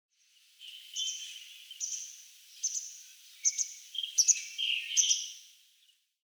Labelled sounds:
White Wagtail (Motacilla alba)
- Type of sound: flight call
- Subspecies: leucopsis
- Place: Tianlin Community, Shanghai, China
- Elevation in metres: 10
- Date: 2020-11-19 06:00